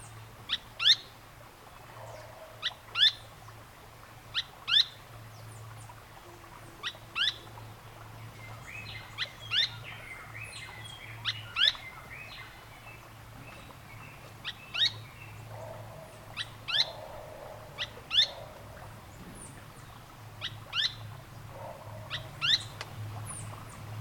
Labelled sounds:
Azara's Spinetail (Synallaxis azarae)